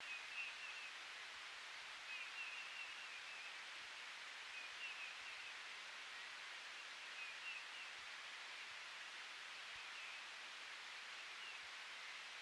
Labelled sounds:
Grey-headed Bullfinch (Pyrrhula erythaca)
- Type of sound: call
- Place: Yaan, Sichuan, China
- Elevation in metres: 1700
- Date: 2023-01-10 17:14